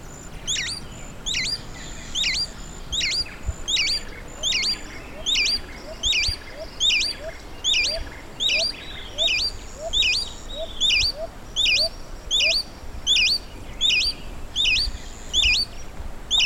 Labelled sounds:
Cinereous Becard (Pachyramphus rufus)
- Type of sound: song
- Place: left bank of Rio Uraricuera, just east of BR-174, Roraima, Brazil
- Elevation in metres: 80
- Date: 2017-01-26 07:30